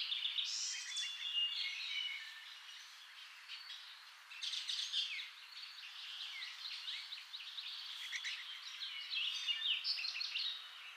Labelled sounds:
Bullock's Oriole (Icterus bullockii)